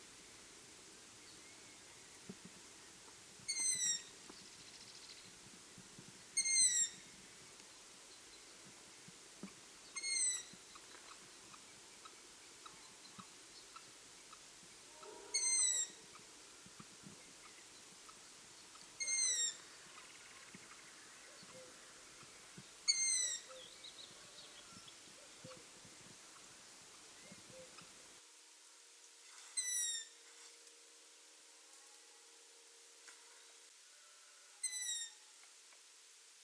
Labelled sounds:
Long-eared Owl (Asio otus)
- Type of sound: begging call